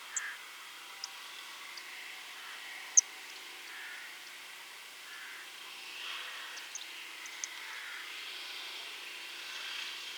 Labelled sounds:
Yellowhammer (Emberiza citrinella)
- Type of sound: flight call, various calls
- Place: Buc, Yvelines, Île-de-France, France
- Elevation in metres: 150
- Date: 2019-09-01 07:00